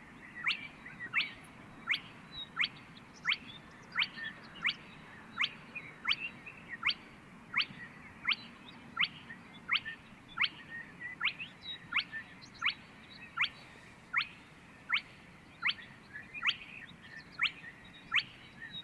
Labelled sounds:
Spotted Crake (Porzana porzana)
- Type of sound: song